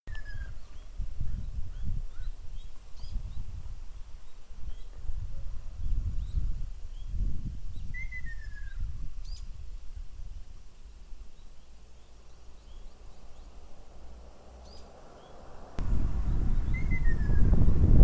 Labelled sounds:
Ruddy Kingfisher (Halcyon coromanda)
- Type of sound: song
- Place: Iriomote Island, Japan
- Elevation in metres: 10
- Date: 2013-06-09 16:30